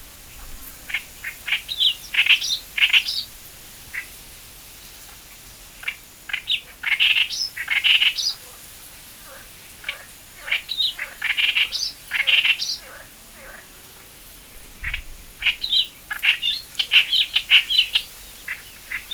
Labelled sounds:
Clamorous Reed Warbler (Acrocephalus stentoreus)
- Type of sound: song